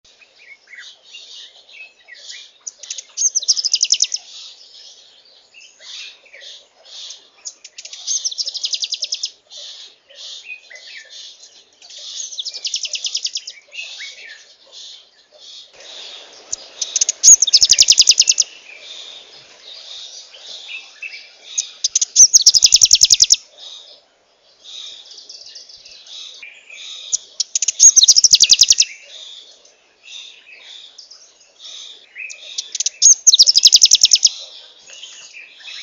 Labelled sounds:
Variable Sunbird (Cinnyris venustus)
- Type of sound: song
- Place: South Luangwa National Park Home, Zambia
- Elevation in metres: 510
- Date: 2005-06-26 10:00